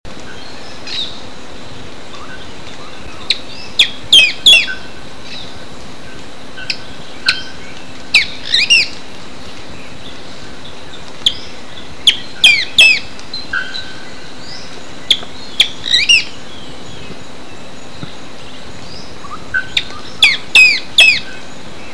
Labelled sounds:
Serra do Mar Tyrant-Manakin (Neopelma chrysolophum)
- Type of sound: song
- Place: Parque Estadual Intervales, SP, Brazil